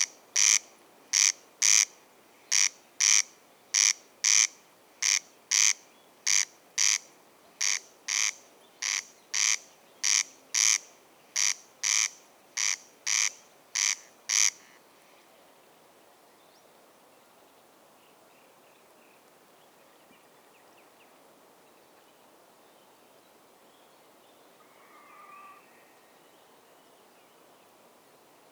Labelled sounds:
Corn Crake (Crex crex)
- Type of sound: song